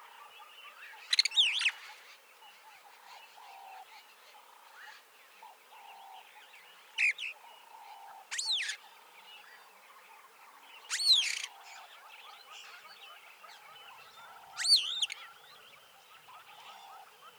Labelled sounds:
Superb Starling (Lamprotornis superbus)